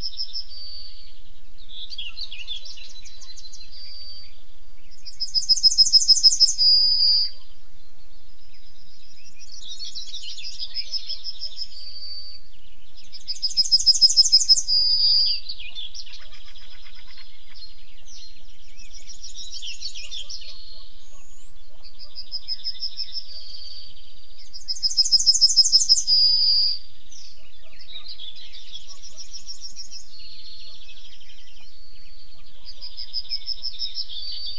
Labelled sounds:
Yellowhammer (Emberiza citrinella)
- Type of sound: song